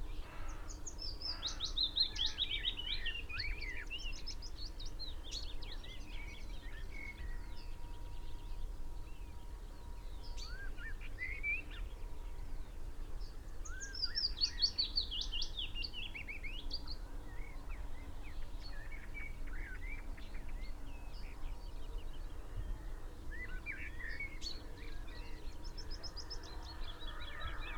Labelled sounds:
Willow Warbler (Phylloscopus trochilus)
- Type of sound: song